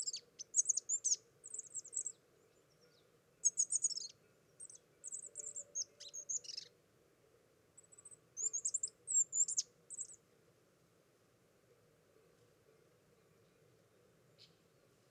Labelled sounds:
Goldcrest (Regulus regulus)